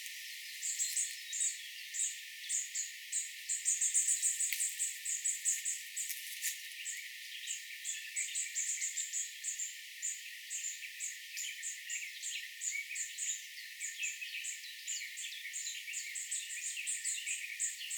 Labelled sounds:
Hawfinch (Coccothraustes coccothraustes)
- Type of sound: call